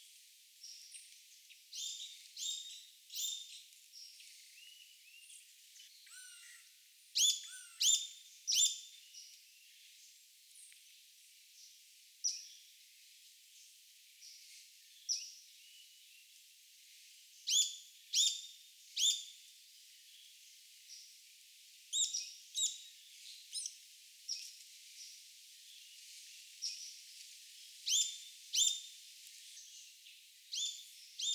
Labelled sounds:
Zimmer's Flatbill (Tolmomyias assimilis)
- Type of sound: song